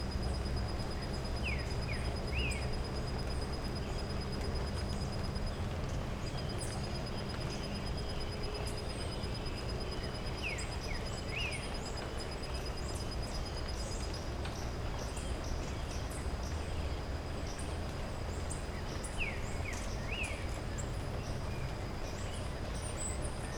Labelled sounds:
Streaked Saltator (Saltator striatipectus)
- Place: Manizales, Caldas, Colombia
- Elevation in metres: 1300
- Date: 2020-12-20 07:14